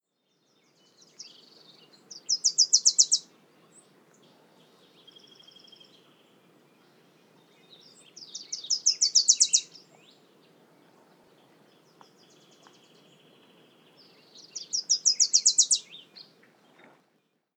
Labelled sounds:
Wilson's Warbler (Cardellina pusilla)
- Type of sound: song
- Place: Coon Creek Trail, Montana de Oro State Park, California, United States
- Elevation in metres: 50
- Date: 2021-05-02 8:01
- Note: (Sennheiser ME62 x2, stereo bar 4 feet apart, Marantz PMD 661)